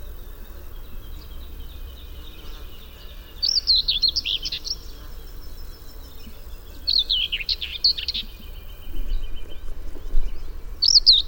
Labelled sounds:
Common Whitethroat (Curruca communis)
- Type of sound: song